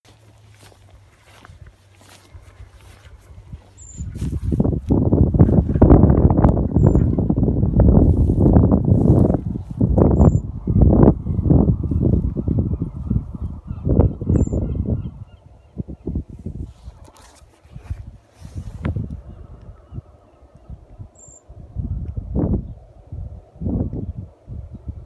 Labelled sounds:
Short-toed Treecreeper (Certhia brachydactyla)
- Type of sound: call
- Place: Dungeness, Kent, United Kingdom
- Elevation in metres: 10
- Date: 2020-04-02 10:00